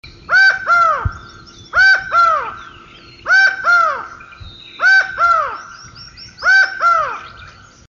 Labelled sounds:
Laughing Falcon (Herpetotheres cachinnans)
- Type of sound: song
- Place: Quebrada Frejolillo - Piura, Peru
- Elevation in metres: 600
- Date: 2007-01-12 8:30
- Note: last part of the song. After 9762